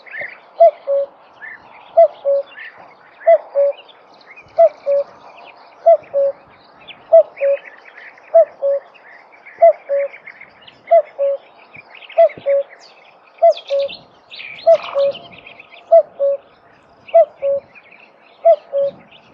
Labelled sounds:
Common Cuckoo (Cuculus canorus)